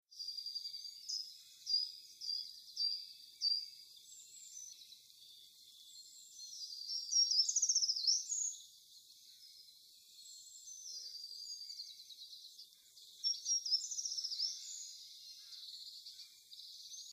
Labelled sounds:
Short-toed Treecreeper (Certhia brachydactyla)
- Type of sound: call, song
- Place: Alnarpsparken, Alnarp, Skåne, Sweden
- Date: 2008-04-12